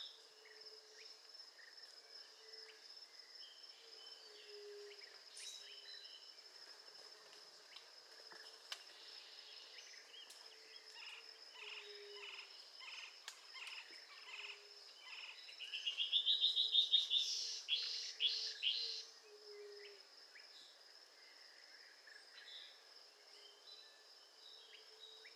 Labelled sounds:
Canyon Wren (Catherpes mexicanus)